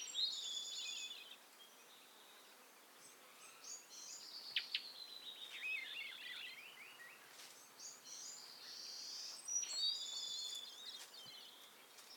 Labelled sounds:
Hermit Thrush (Catharus guttatus)